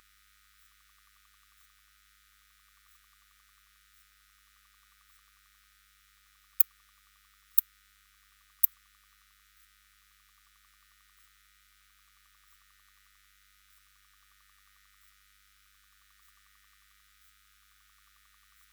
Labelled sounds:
Lily Bush-cricket (Tylopsis lilifolia)